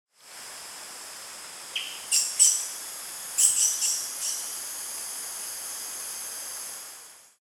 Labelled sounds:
Red-fronted Lorikeet (Hypocharmosyna rubronotata)
- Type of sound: call
- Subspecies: rubronotata
- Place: Upper Nena River, West Sepik Province, Papua New Guinea
- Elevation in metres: 425
- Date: 2009-12-06 09:10
- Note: Feeding at a flowering tree